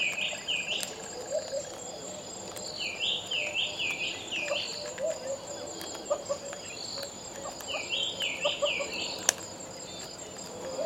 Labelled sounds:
White-browed Scrub Robin (Cercotrichas leucophrys)
- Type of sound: call